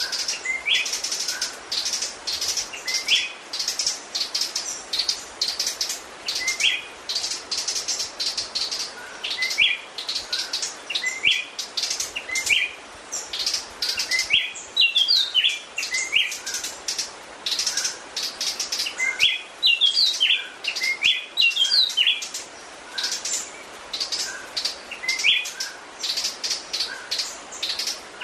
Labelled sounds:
Grey-breasted Wood Wren (Henicorhina leucophrys)
- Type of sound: song